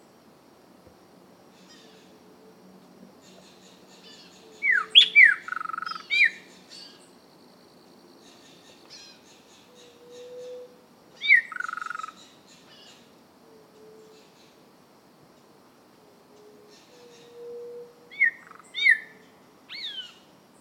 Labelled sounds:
Blue Mockingbird (Melanotis caerulescens)
- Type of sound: song